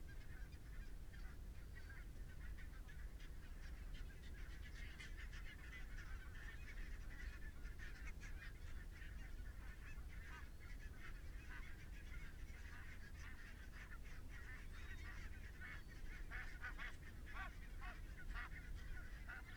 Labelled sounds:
Barnacle Goose (Branta leucopsis)